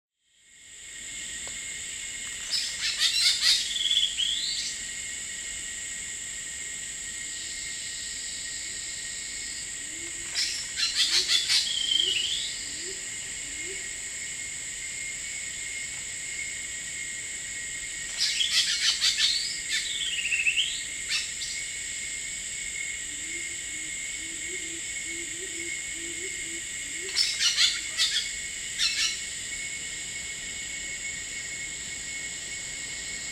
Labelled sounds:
Tooth-billed Bowerbird (Scenopoeetes dentirostris)
- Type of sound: imitation, song
- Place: Tully Falls National Park, Queensland, Australia
- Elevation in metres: 900
- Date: 2020-01-19 09:00
- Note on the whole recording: Mimicry of Spangled Drongo (Dicrurus bracteatus) and Yellow-breasted Boatbill (Machaerirhynchus flaviventer)